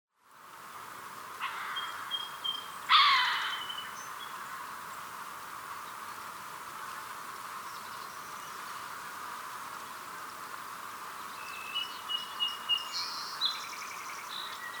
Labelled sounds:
Cooper's Hawk (Accipiter cooperii)
- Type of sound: call
- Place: Tijuana River Valley, Sunset Park, San Diego, California, United States
- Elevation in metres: 10
- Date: 2012-03-03 12:12